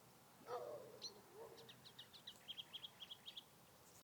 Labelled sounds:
Harris's Sparrow (Zonotrichia querula)
- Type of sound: alarm call, call
- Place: 9 Robinson Rd, Caddo Parish, Louisiana, United States
- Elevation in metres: 50
- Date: 2012-12-06 16:30